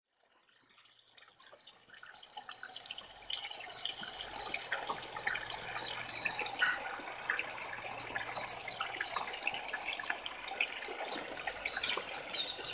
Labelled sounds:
Great Swallow-tailed Swift (Panyptila sanctihieronymi)
- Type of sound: song
- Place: Aldea El Horno, San Marcos de Colón, Choluteca, Honduras
- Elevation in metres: 1100
- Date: 2014-05-15 08:30